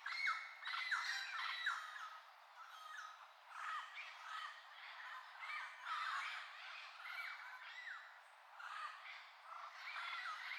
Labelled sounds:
Yellow-headed Amazon (Amazona oratrix)
- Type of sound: call